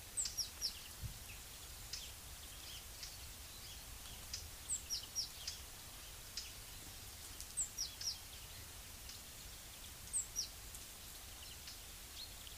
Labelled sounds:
Great Tit (Parus major)
- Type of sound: call